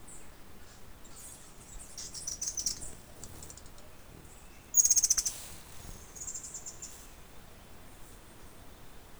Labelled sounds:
White-throated Hummingbird (Leucochloris albicollis)
- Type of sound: call, song
- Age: adult
- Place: Bocaina de Minas, Minas Gerais, Brazil
- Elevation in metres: 1100
- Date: 2023-06-29 07:00